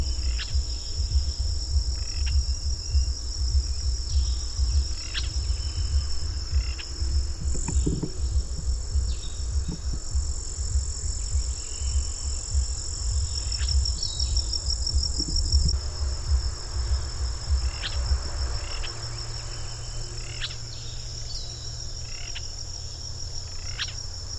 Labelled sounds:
White-throated Flycatcher (Empidonax albigularis)
- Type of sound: song
- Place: Campo de Golf - Malinalco - Estado de México - México, Mexico
- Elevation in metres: 2100
- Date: 2016-05-29 09:00